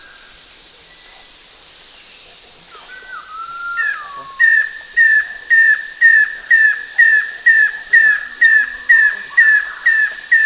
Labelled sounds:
Black-throated Wren-Babbler (Turdinus atrigularis)